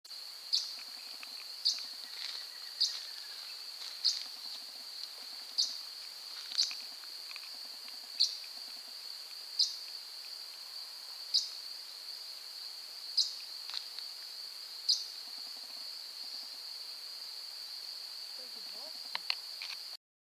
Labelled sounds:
Yellow-lored Tody-Flycatcher (Todirostrum poliocephalum)
- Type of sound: song
- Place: Belo Oriente, Minas Gerais, Brazil
- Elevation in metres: 260
- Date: 2014-01-17 10:00